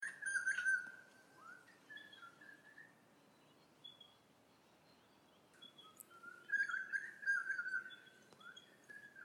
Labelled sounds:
Grey Butcherbird (Cracticus torquatus)
- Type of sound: song
- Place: Coburg North, Moreland City, Victoria, Australia
- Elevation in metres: 60
- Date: 2020-05-17 08:00
- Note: Two birds calling from trees along a creek, one close and the other distant. The call was recorded on an iphone and has been edited using audacity to reduce background noise. The edit also reduced the gap between the call at the beginning of the audio and the one at the end